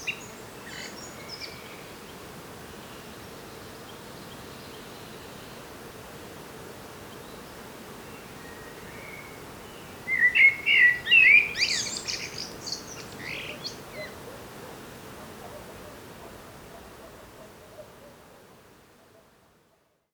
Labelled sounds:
Common Blackbird (Turdus merula)
- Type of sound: song